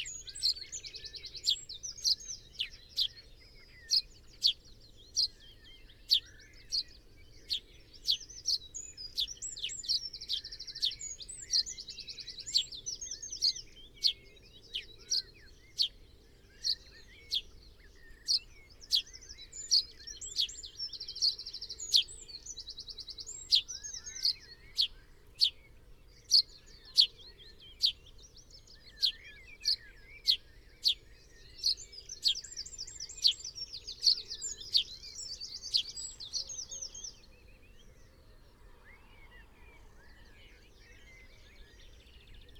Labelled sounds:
Eurasian Tree Sparrow (Passer montanus)
- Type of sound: call